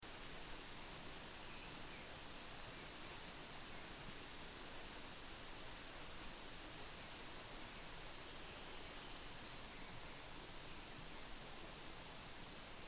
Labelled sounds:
Spectacled Prickletail (Siptornis striaticollis)
- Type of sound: song?
- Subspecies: nortoni
- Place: Santa Cecilia track, above Paquisha, Zamora-Chinchipe, Ecuador
- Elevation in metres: 1680
- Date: 2011-08-08 12:10
- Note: Natural vocalization; song(?) from one of a pair building a nest on the edge of a small clearing